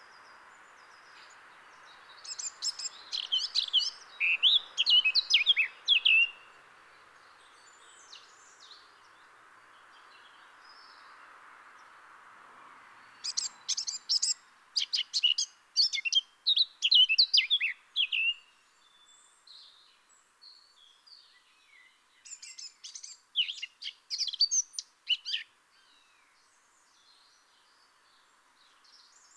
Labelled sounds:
Eurasian Blackcap (Sylvia atricapilla)
- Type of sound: song